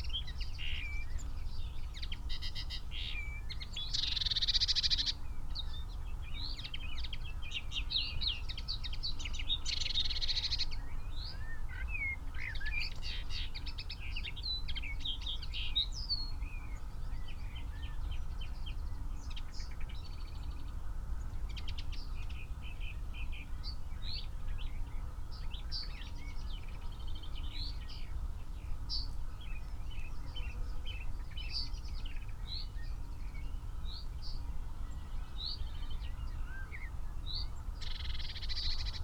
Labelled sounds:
Song Thrush (Turdus philomelos)
- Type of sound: song